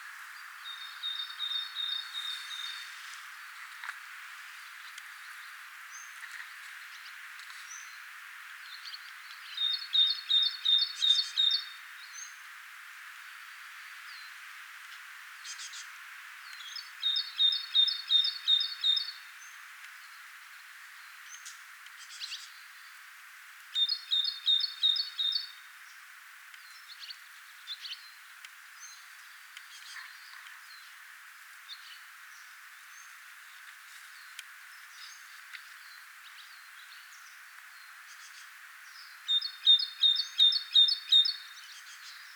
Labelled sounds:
Great Tit (Parus major)
- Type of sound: song
- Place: Rechka Mishiha village at Baikal Ringing Station, Tankhoy, Irkutsk, Russian Federation
- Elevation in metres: 461
- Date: 2018-05-27 10:20